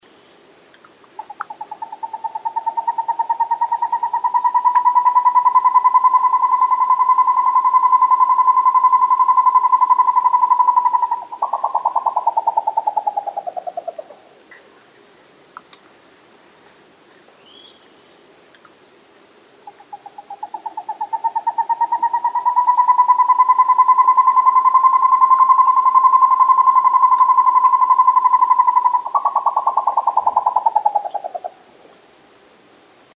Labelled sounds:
Short-tailed Antthrush (Chamaeza campanisona)
- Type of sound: song
- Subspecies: campanisona
- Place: Serra de Baturite, Ceará, Brazil
- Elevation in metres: 800
- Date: 2011-07-19